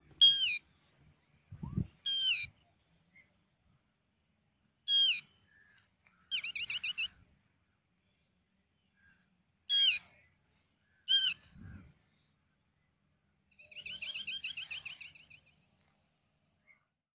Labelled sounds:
Yellow-wattled Lapwing (Vanellus malabaricus)
- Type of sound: alarm call
- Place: Nangiarkulangara, Alappuzha, Kerala, India
- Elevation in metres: 0
- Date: 2016-05-01 16:30